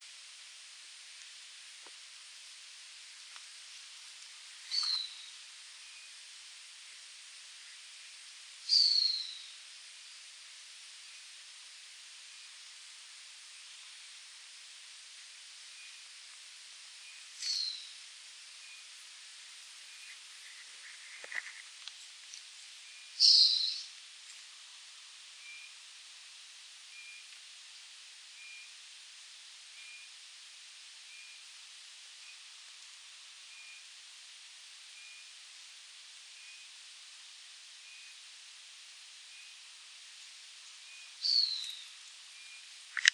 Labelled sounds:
Javan Trogon (Apalharpactes reinwardtii)
- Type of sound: call
- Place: Gunung Gede National Park, Java, Indonesia
- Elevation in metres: 1800
- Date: 2016-07-04 08:00